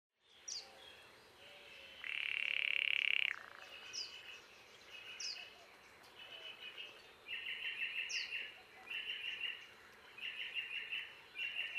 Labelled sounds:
Green Jay (Cyanocorax luxuosus)
- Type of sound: call
- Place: Santa Ana National Wildlife Refuge, Texas, United States
- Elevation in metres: 30
- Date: 2015-05-12 12:34